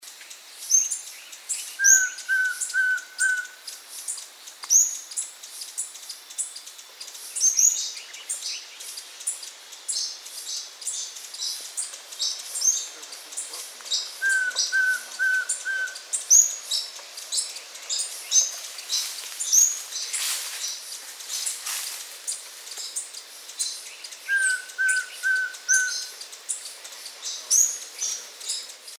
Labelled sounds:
East Brazilian Pygmy Owl (Glaucidium minutissimum)
- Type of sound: song
- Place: Boa Nova, Wet Forest, state of Bahia, Brazil
- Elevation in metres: 900
- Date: 2013-01-27 13:30